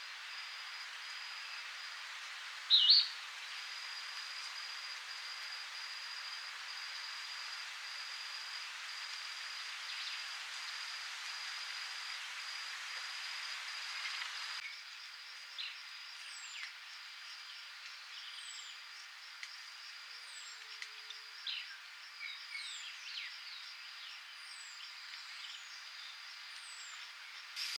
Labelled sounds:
Greenish Elaenia (Myiopagis viridicata)
- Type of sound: call